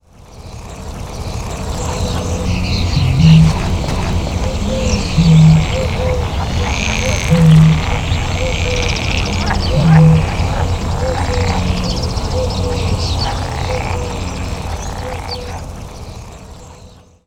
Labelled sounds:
Eurasian Bittern (Botaurus stellaris)
- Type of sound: song
- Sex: male
- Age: adult
- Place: Lignana str. Per Crova Tenuta Oschiena, Provincia di Vercelli, Piemonte, Italy
- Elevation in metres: 150
- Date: 2021-05-23 10:24
- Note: The use of headphones is recommended